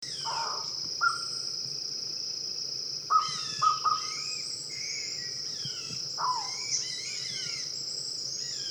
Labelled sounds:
Cebu Hawk-Owl (Ninox rumseyi)
- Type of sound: call, song
- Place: Alcoy, Cebu, Central Visayas, Philippines
- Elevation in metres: 600
- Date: 2015-02-26 18:00